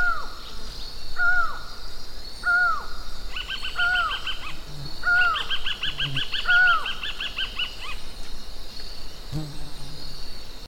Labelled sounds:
Laughing Falcon (Herpetotheres cachinnans)
- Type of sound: call